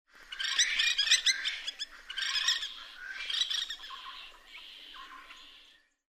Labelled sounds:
African Grey Woodpecker (Dendropicos goertae)
- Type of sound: call
- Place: Mole National Park, Ghana
- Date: 2022-03-17 08:00